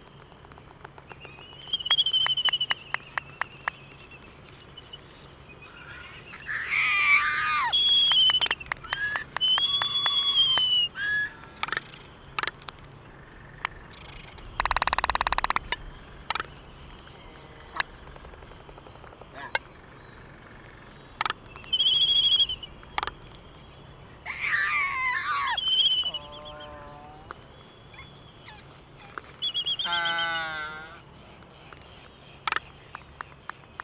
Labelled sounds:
Laysan Albatross (Phoebastria immutabilis)